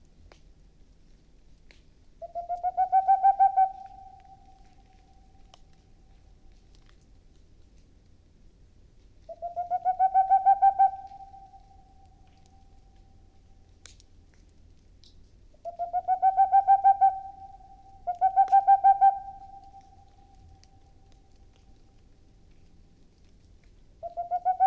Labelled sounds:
Boreal Owl (Aegolius funereus)
- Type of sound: song